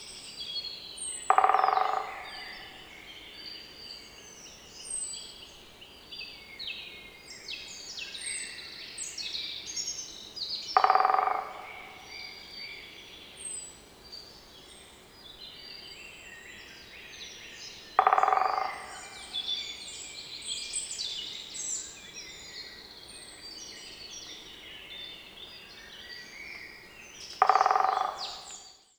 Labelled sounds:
Great Spotted Woodpecker (Dendrocopos major)
- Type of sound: drumming